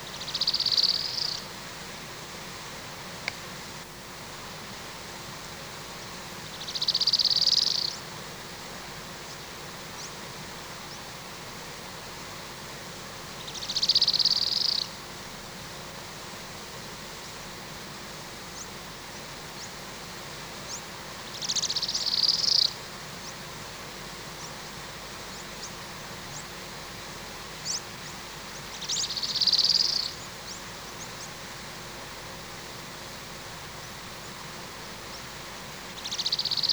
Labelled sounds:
Streak-backed Canastero (Asthenes wyatti)
- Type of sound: song